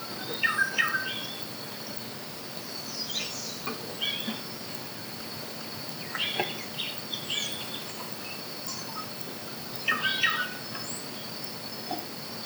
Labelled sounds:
Golden-winged Cacique (Cacicus chrysopterus)
- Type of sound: call, song
- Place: PE Intervales, Ribeirao Grande-SP, São Paulo, Brazil
- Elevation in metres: 950
- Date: 2023-03-13 07:10